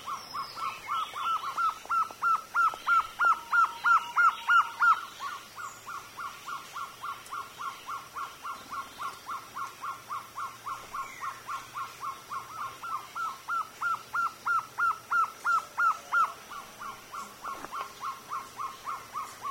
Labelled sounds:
Gartered Trogon (Trogon caligatus)
- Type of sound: song